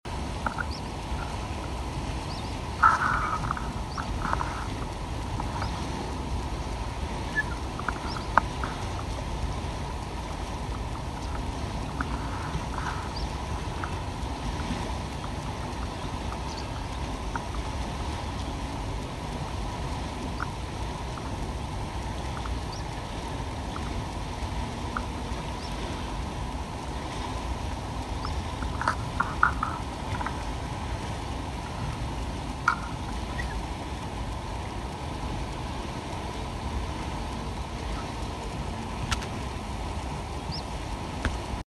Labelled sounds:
Common Chiffchaff (Phylloscopus collybita)
- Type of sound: call
- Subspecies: abietinus
- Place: Epping Forest District (near Enfield), Greater London, England, United Kingdom
- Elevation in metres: 0
- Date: 2017-12-28 10:00
- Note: Recorded using IPhone and converted to MP3. Lots of background noise and microphone rustlings plus mimicked whistles. Bird present till 14/01/2018 at least and in company of 3-4 Phylloscopus collybita. Video recorded and photographed